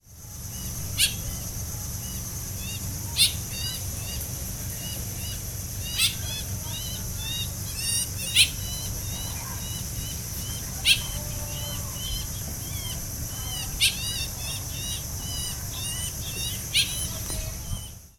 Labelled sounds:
White-breasted Woodswallow (Artamus leucorynchus)
- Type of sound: begging call, call
- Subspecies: leucorynchus
- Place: Kampong Mantanani, Sabah, Malaysia
- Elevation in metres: 0
- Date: 2022-08-25 12:00